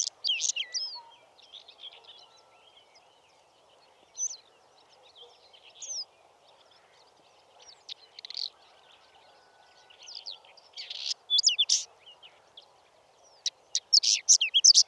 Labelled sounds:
Whinchat (Saxicola rubetra)
- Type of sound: song